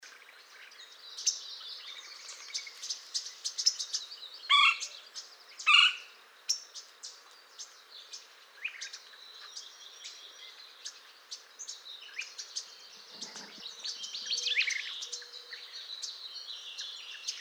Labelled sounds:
Northern Waterthrush (Parkesia noveboracensis)
- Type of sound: call, song
- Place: San Bernardino National Wildlife Refuge, Cochise County, Arizona, United States
- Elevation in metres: 1100
- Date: 2015-04-30 09:25
- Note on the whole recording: calls at start and soft, tentative songs of this scarce migrant occasionally thereafter